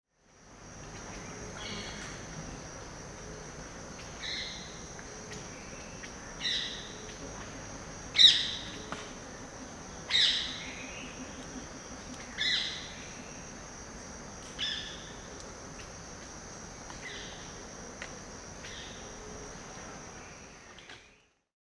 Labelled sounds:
Rose-ringed Parakeet (Psittacula krameri)
- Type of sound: call
- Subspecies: borealis
- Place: Bardiya National Park, Bardiya, Lumbini Province, Nepal
- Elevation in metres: 170
- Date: 2023-02-26 16:30